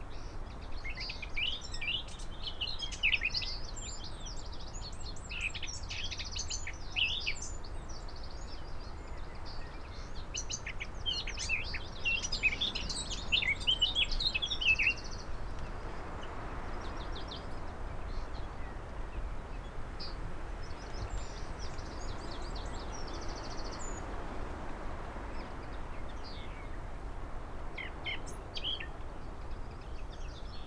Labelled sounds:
Eurasian Blackcap (Sylvia atricapilla)
- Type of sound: song